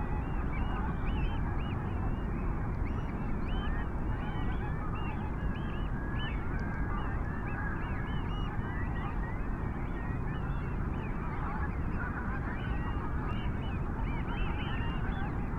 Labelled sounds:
Pink-footed Goose (Anser brachyrhynchus)